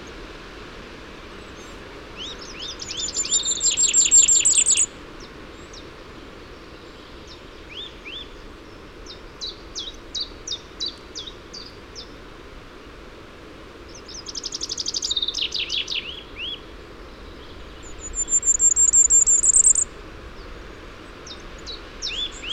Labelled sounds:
Common Firecrest (Regulus ignicapilla)
- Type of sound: song